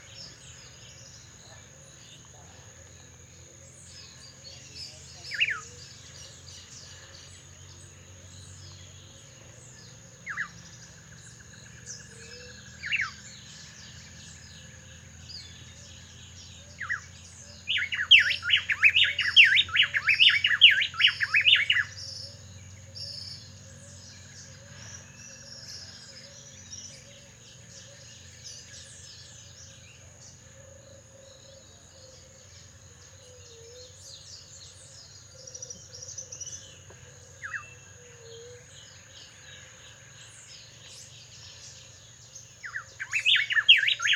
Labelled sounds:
Buff-breasted Wren (Cantorchilus leucotis)
- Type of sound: call, song
- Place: Piedras, Tolima, Colombia
- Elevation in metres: 650
- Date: 2020-10-03 07:07